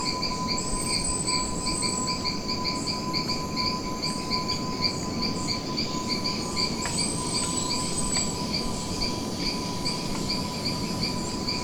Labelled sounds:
Masked Tanager (Stilpnia nigrocincta)
- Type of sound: song
- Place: Cachuela Esperanza, Beni, BO, Bolivia
- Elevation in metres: 150
- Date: 2005-10-13 05:41
- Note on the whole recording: track T183. Habitat: Interior of secondary forest close to Guayaramerin road. Weather: Clear, humid. Perch height: ?m. Distance to observer: 30m. Id-ed by: Voice. Sex of main vocalizer: ?. Number vocalizing: 1